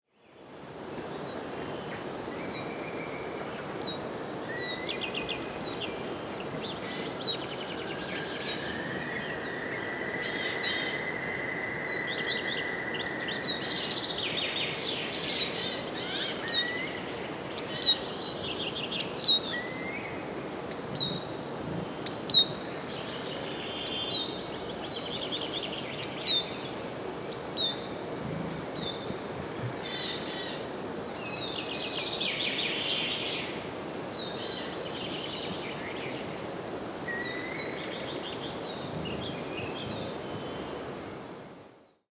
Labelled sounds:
Eurasian Siskin (Spinus spinus)
- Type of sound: flight call
- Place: Älvdalen Municipality, Dalarna County, Sweden
- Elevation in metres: 700
- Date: 2022-05-30 03:30